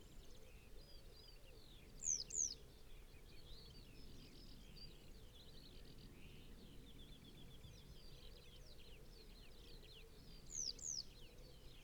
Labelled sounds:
Western Yellow Wagtail (Motacilla flava)
- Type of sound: call, flight call
- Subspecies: flavissima
- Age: adult
- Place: Ryedale District, (near West Lutton), North Yorkshire, England, United Kingdom
- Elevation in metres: 120
- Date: 2021-06-06 06:24